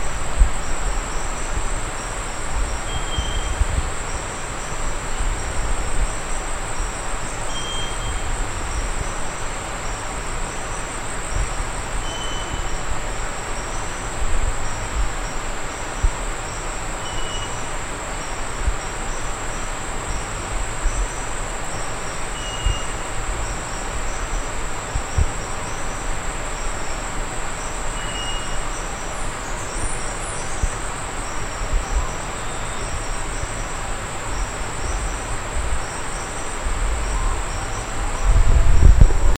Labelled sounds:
Southern Nightingale-Wren (Microcerculus marginatus)
- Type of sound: song